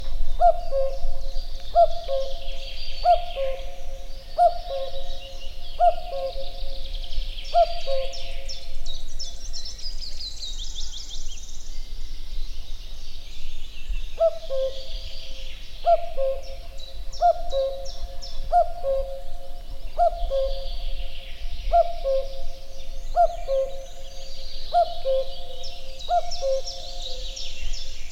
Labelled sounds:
Common Cuckoo (Cuculus canorus)
- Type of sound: song
- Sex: male
- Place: Biebrza Marshes, Poland
- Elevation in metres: 110
- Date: 2018-04-29 07:20